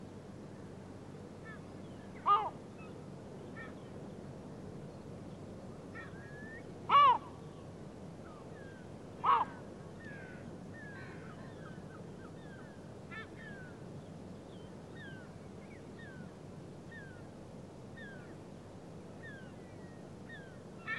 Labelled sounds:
European Herring Gull (Larus argentatus)
- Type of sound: flight call
- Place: Ballyvoge, Cork, County Cork, Ireland
- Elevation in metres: 50
- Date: 2022-03-14 07:00